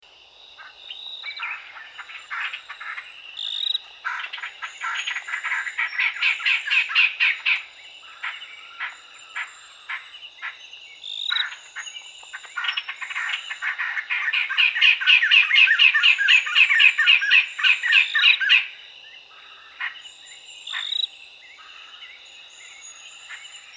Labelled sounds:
Cabanis's Greenbul (Phyllastrephus cabanisi)
- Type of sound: song
- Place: Rivendell Farm, Copperbelt Province, Zambia
- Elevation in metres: 1300
- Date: 2023-02-23